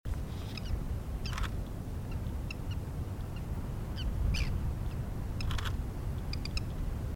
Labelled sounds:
Snowy-crowned Tern (Sterna trudeaui)
- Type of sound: flight call
- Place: Reloca, Cauquenes Province, Maule Region, Chile
- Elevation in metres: 10
- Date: 2013-08-21 15:00